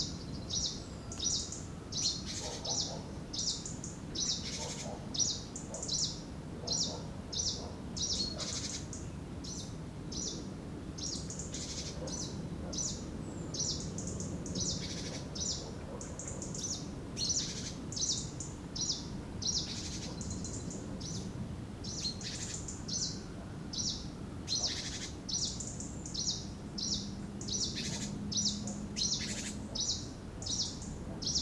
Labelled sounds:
Greenish Warbler (Phylloscopus trochiloides)
- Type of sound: call